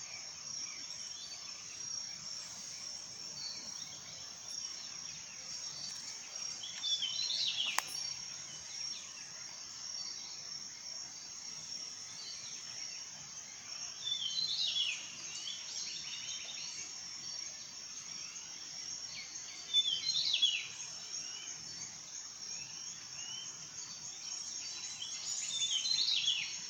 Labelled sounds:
Rufous-breasted Wren (Pheugopedius rutilus)
- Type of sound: song